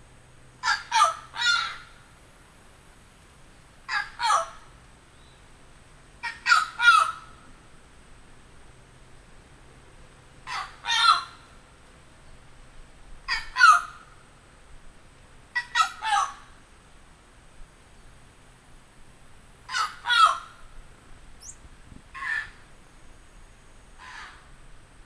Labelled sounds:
Red-throated Caracara (Ibycter americanus)
- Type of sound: song